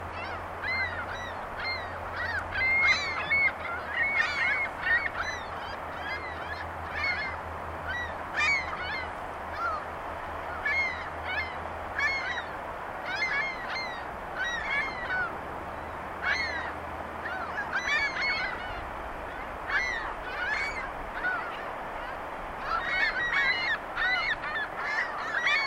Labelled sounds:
Ring-billed Gull (Larus delawarensis)
- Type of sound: call
- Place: Sainte-Anne-de-Bellevue, Montreal, Quebec, Canada
- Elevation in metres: 20
- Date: 2014-03-31 17:57